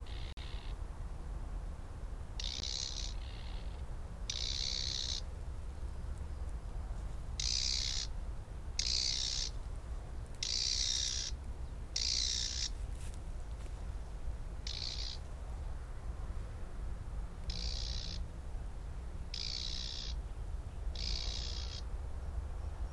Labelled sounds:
Marsh Warbler (Acrocephalus palustris)
- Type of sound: call
- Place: Dahme-Heideseen (near Storkow, Brandenburg), Brandenburg, Germany
- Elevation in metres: 40
- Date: 2014-08-13 06:30